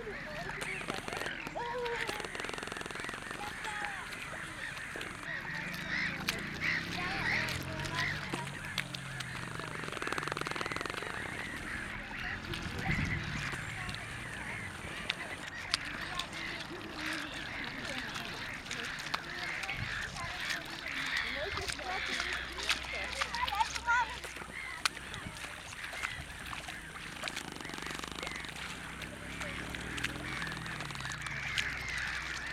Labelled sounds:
Mute Swan (Cygnus olor)
- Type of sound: call